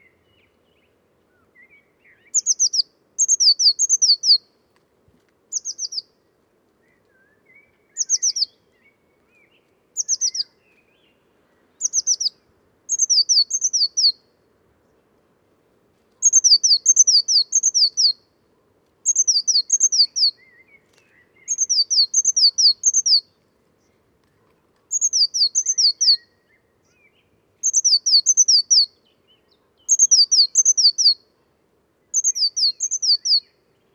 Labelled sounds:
Eurasian Blue Tit (Cyanistes caeruleus)